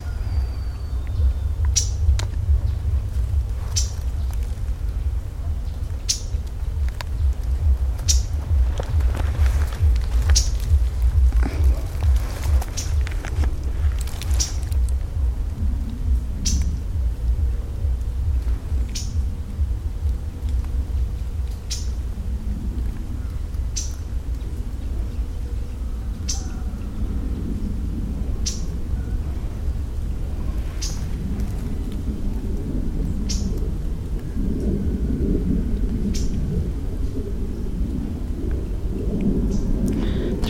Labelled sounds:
Black-goggled Tanager (Trichothraupis melanops)
- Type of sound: call
- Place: Poços de Caldas, Minas Gerais, Brazil
- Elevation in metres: 1100
- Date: 2014-08-27 19:00